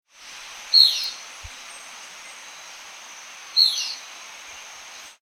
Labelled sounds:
Magdalena Antbird (Sipia palliata)
- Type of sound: call
- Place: Río Claro, Doradal, Antioquia, Colombia
- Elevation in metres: 1500
- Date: 2011-02-04 07:00